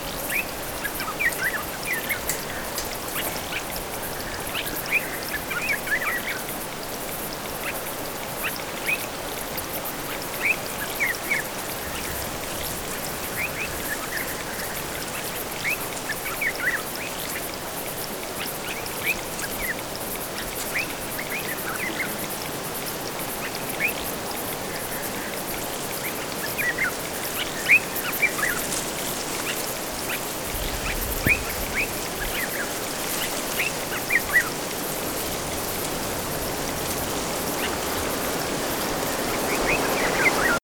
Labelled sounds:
Dark-capped Bulbul (Pycnonotus tricolor)
- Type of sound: song
- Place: Rock wall, Chita Forest, southern Udzungwa Scarp (btw Funo and Suni camps), Tanzania
- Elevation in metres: 1348
- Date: 2019-07-22 09:13